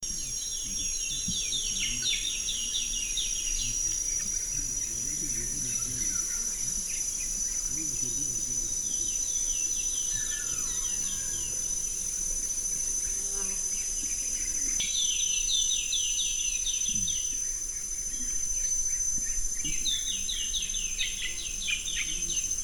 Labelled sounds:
Green White-eye (Zosterops stuhlmanni)
- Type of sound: song
- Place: Rubanda, Kanungu, Western Region, Uganda
- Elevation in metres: 2200
- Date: 2020-03-05 10:00